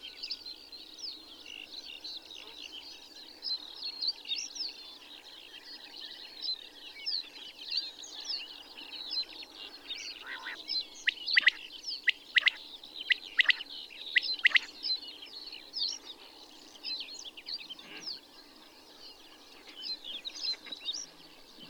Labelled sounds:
Common Quail (Coturnix coturnix)
- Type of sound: song